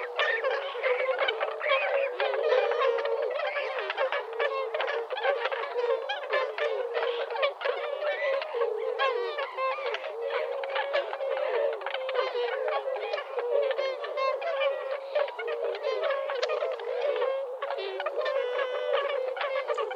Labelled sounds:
Tundra Swan (Cygnus columbianus)
- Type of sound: call